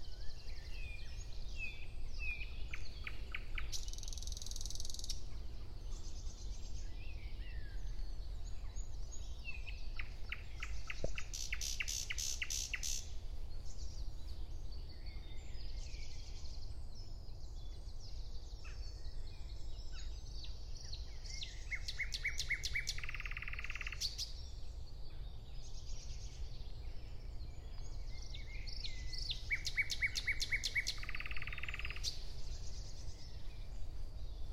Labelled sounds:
Thrush Nightingale (Luscinia luscinia)
- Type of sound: song